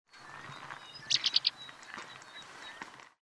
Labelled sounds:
African Pipit (Anthus cinnamomeus)